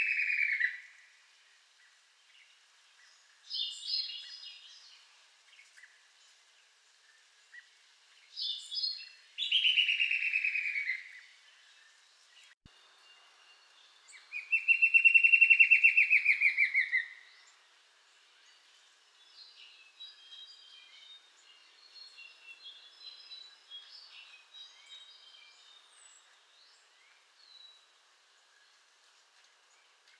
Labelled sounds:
Ivory-billed Woodcreeper (Xiphorhynchus flavigaster)
- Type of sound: song